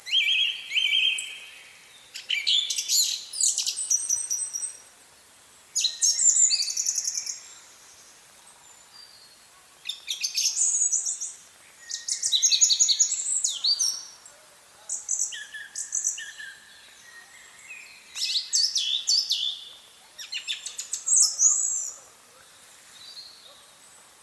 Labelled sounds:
Song Thrush (Turdus philomelos)
- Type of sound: song
- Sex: male
- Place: Spielplatz Mühltalstraße, Heidelberg, Germany
- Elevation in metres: 200
- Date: 2021-03-21 10:37